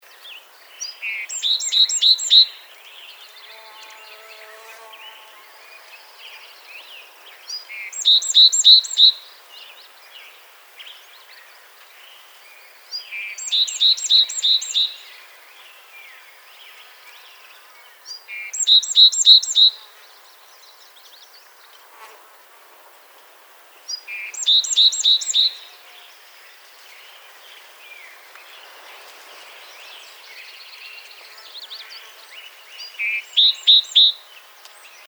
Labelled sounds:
Bewick's Wren (Thryomanes bewickii)
- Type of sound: song
- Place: Blue Ridge Rd, Solano County, California, United States
- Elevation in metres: 750
- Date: 2023-05-19 06:45